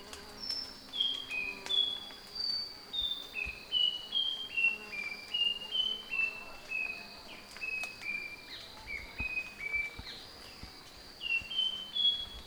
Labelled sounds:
Northern Nightingale-Wren (Microcerculus philomela)
- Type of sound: song